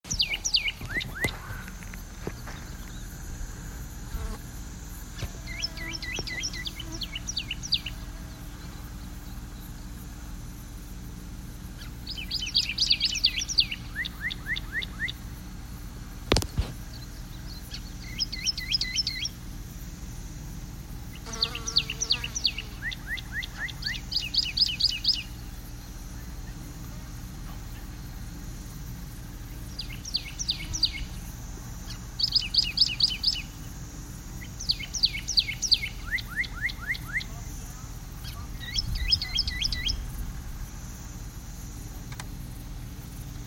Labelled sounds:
Canyon Towhee (Melozone fusca)
- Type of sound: song
- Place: Trent, Taylor County, Texas, United States
- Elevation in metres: 550
- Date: 2021-07-19 20:00